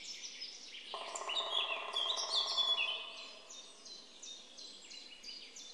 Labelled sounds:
Black Woodpecker (Dryocopus martius)
- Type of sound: drumming
- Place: Stolowe Mts. NP, Kudowa-Zdrój, kłodzki, Województwo dolnośląskie, Poland
- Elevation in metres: 750
- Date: 2022-06-24 06:05